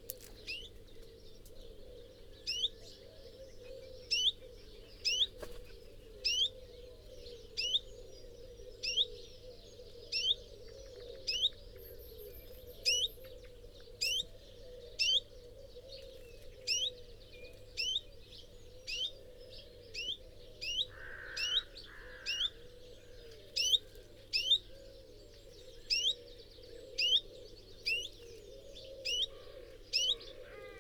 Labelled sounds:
Common Chiffchaff (Phylloscopus collybita)
- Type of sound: call